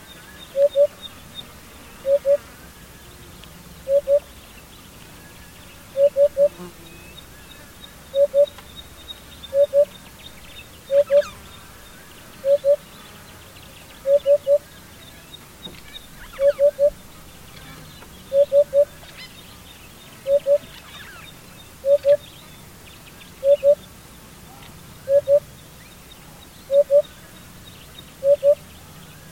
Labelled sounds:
African Hoopoe (Upupa africana)
- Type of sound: call